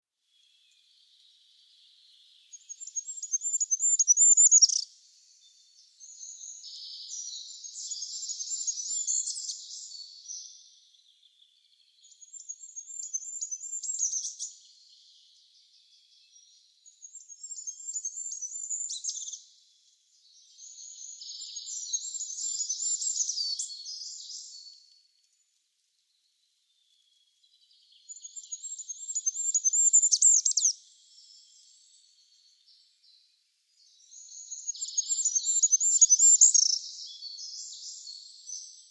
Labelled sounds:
Goldcrest (Regulus regulus)
- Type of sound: song
- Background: (Achtergrond: Winterkoning)
- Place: Waharday, Luxembourg, Belgium
- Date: 2007-03-17 08:20